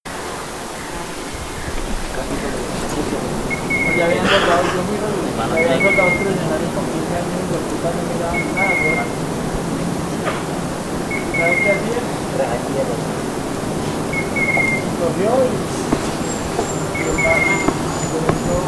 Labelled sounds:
Equatorial Antpitta (Grallaria saturata)
- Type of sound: song
- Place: Colombia Cajamarca, Tolima, Colombia
- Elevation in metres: 3400
- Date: 2013-03-20 16:30